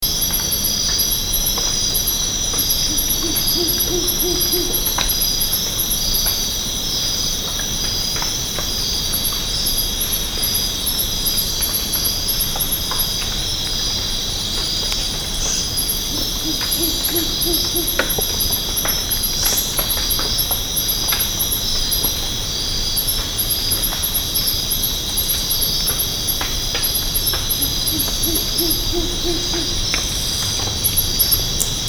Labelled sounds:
Mottled Owl (Strix virgata)
- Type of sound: call
- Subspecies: superciliaris
- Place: Dekma, Santa Cruz, Bolivia
- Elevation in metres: 220
- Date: 2017-09-14 05:00
- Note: Peter Boesman confirmed it was a Mottled Owl, thanks for that